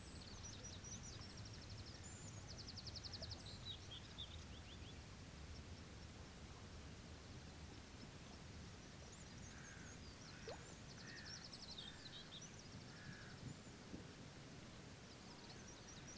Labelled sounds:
European Herring Gull (Larus argentatus)
- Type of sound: flight call